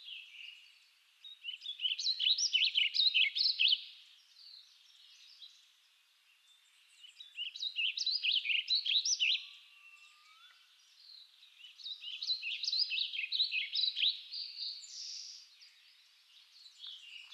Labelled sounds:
Warbling Vireo (Vireo gilvus)
- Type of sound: song